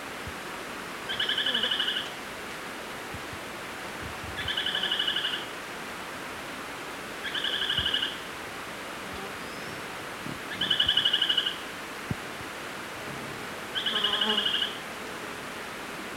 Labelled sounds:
Spillmann's Tapaculo (Scytalopus spillmanni)
- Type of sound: scold